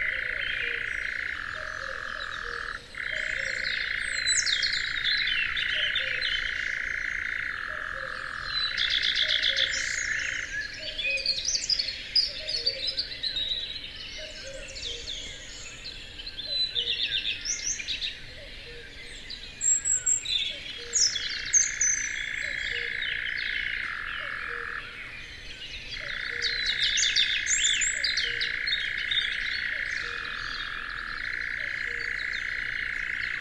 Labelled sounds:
European Nightjar (Caprimulgus europaeus)
- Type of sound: song